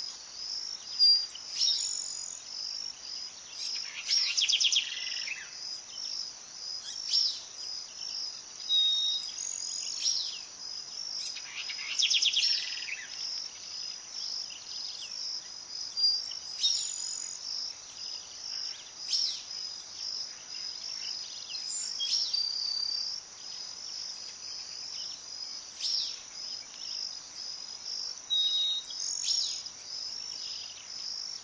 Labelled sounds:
Grassland Sparrow (Ammodramus humeralis)
- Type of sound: song